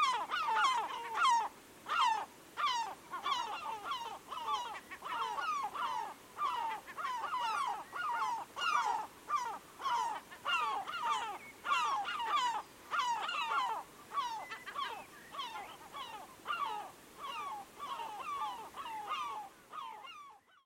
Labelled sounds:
European Herring Gull (Larus argentatus)
- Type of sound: call